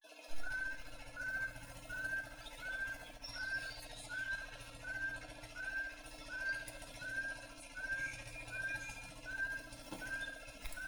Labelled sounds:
Bar-backed Partridge (Arborophila brunneopectus)
- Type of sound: song
- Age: adult
- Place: Chongzuo, Guangxi, China
- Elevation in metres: 240
- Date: 2023-02-26 09:09